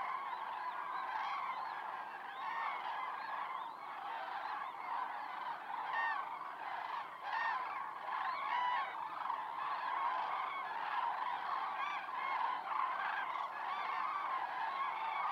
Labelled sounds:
Common Crane (Grus grus)